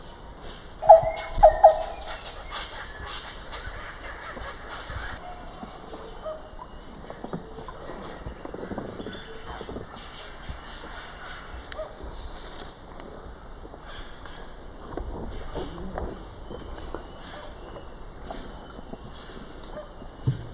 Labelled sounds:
Red-throated Barbet (Psilopogon mystacophanos)
- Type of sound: call
- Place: Lower Kinabatangan River, Sabah, Borneo, Malaysia
- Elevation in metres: 10
- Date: 2015-08-29 10:30